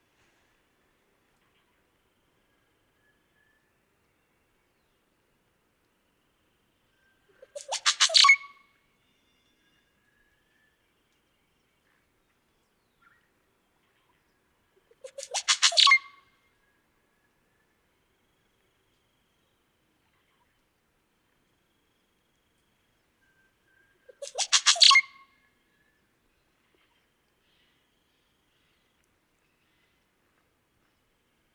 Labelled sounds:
Dusky-green Oropendola (Psarocolius atrovirens)
- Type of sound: song